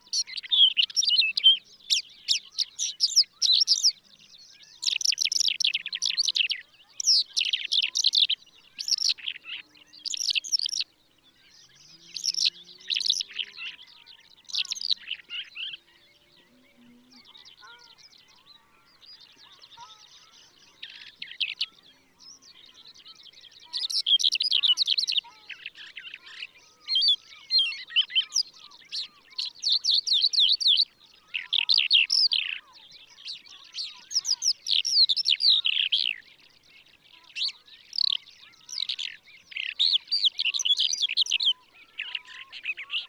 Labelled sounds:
Asian Short-toed Lark (Alaudala cheleensis)
- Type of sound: call